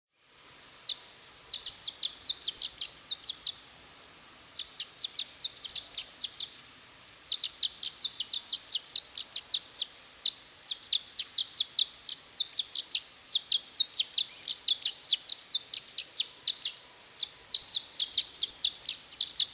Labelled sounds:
Violet-green Swallow (Tachycineta thalassina)
- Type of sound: song
- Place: Los Huecos Road, Mount Laguna, San Diego County, California, United States
- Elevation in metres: 1800
- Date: 2020-05-21 04:43
- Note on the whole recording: very early in morning and too dark to see